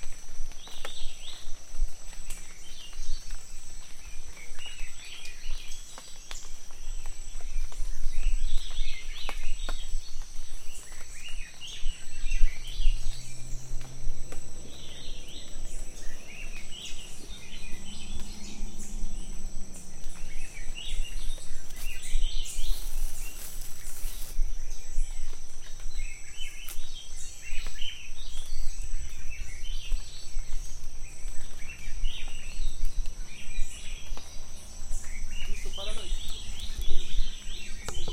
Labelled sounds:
Swainson's Thrush (Catharus ustulatus)